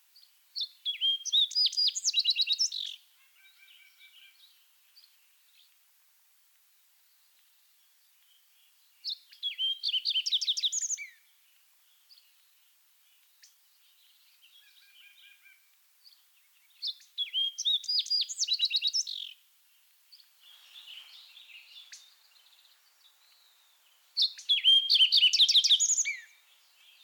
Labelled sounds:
Thick-billed Fox Sparrow (Passerella megarhyncha)
- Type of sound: song